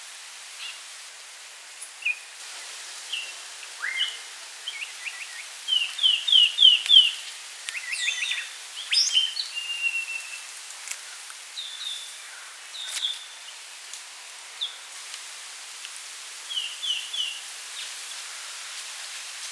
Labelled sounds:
Orange Oriole (Icterus auratus)
- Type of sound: call, song, subsong
- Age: adult
- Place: Parque Dos Ojos, Tulum Municipality, Quintana Roo, Mexico
- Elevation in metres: 10
- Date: 2021-04-09 13:20